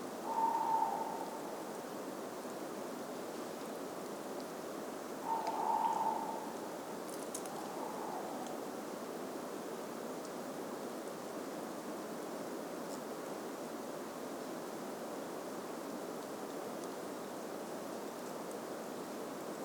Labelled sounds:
Tawny Owl (Strix aluco)
- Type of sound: song